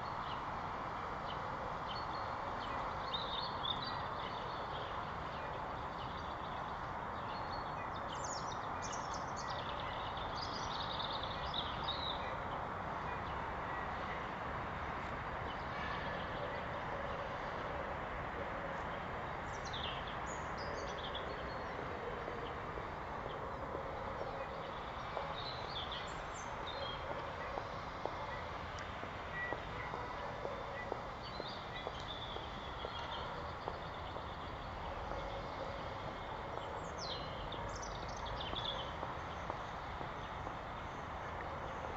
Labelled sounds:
Eurasian Bullfinch (Pyrrhula pyrrhula)
- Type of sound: song